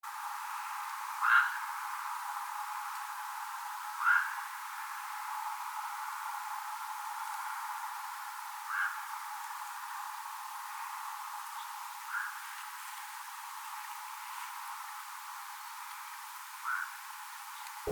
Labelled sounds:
Black-crowned Night Heron (Nycticorax nycticorax)
- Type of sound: flight call
- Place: Shieli District, Kyzylorda Province, Kazakhstan
- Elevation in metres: 140
- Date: 2014-05-01 18:00